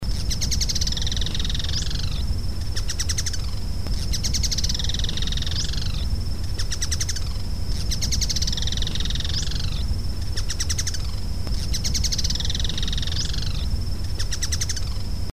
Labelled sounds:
Yellow-chinned Spinetail (Certhiaxis cinnamomeus)
- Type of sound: song
- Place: Wetland along the Iguaçu River - Curitiba - Paraná, Brazil
- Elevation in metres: 850
- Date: 2007-02-07 09:33